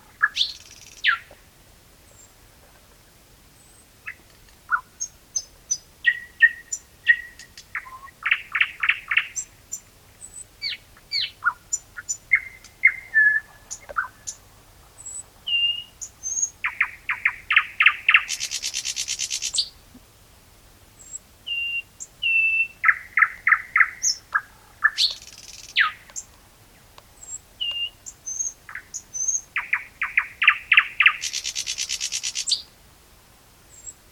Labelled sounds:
Thrush Nightingale (Luscinia luscinia)
- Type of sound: song